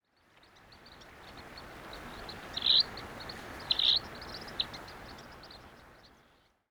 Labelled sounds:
Broad-billed Sandpiper (Calidris falcinellus)
- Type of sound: call
- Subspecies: sibirica
- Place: Jiuduansha Wetland National Nature Reserve, Shanghai, China
- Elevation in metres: 0
- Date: 2023-09-08 15:17